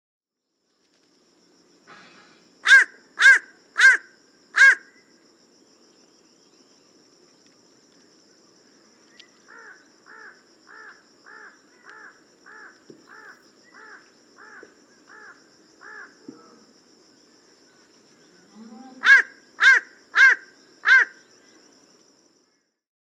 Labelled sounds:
Large-billed Crow (Corvus macrorhynchos)
- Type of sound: call
- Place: Miyaragawa river, Ishigaki-jima, Japan
- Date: 2015-05-25 16:30